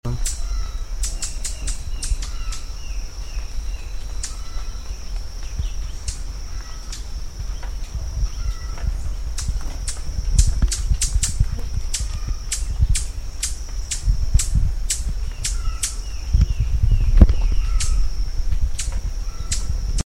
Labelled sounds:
Crimson Topaz (Topaza pella)
- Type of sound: song
- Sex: male
- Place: Manaus, Amazonas, Brazil
- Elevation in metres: 90
- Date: 2010-06-15 09:00